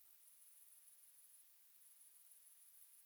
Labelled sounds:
Common Pipistrelle (Pipistrellus pipistrellus)
- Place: Gemeinde Schlins (near Schlins), Feldkirch, Vorarlberg, Austria
- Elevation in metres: 550
- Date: 2008-07-04 22:40
- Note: Chiroptera Test maternity roost of Pipistrellus pipistrellus 10x time expanded original file (sample rate 44,1 kHz) transformed into "real time" - file by Audacity (new sample rate 441 kHz)